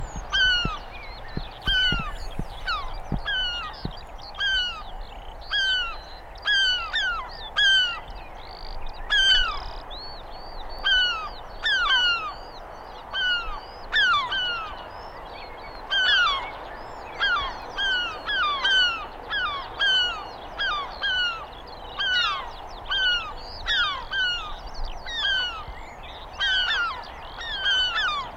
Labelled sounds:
European Herring Gull (Larus argentatus)
- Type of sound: flight call
- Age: adult
- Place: Willop Basin, near Dymchurch, Kent, England, United Kingdom
- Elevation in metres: 0
- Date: 2023-05-18 07:30